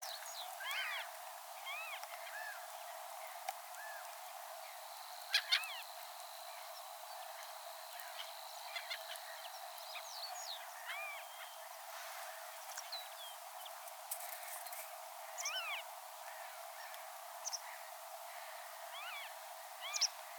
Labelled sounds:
Western Marsh Harrier (Circus aeruginosus)
- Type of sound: flight call, song
- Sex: male
- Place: Novocheboksarsk, gorod Novocheboksarsk, Chuvashia, Russian Federation
- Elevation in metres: 80
- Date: 2014-04-20 09:30